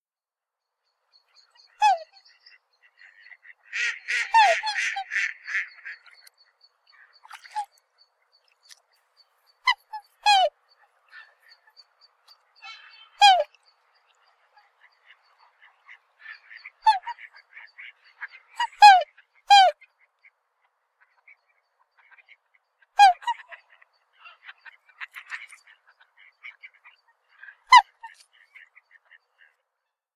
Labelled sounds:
Black Swan (Cygnus atratus)
- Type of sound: call
- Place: Grugapark Essen, Ruhrgebiet, Nordrhein-Westfalen, Germany
- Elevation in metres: 100
- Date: 2015-02-01 17:45